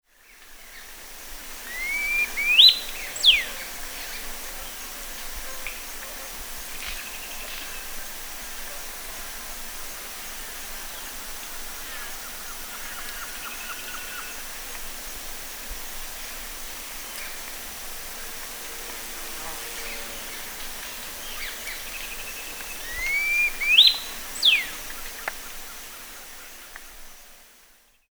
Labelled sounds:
Pale-bellied Mourner (Rhytipterna immunda)
- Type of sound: canto
- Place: Campinaranas de Abunã, Brazil
- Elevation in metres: 100
- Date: 2018-07-27 10:35